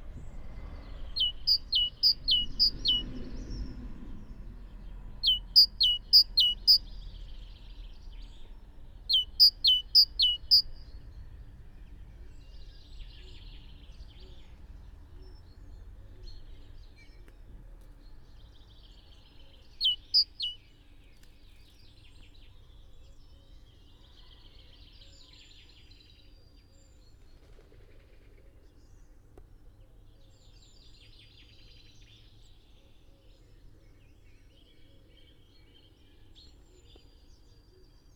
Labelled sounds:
Great Tit (Parus major)
- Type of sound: song